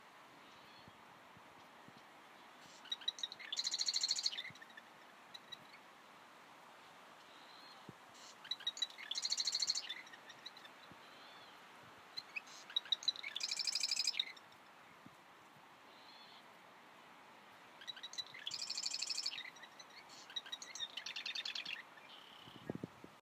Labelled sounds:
Marsh Wren (Cistothorus palustris)
- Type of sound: song
- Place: Sea Rim State Park, Jefferson County, TX, United States
- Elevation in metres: 0
- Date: 2016-04-04 19:00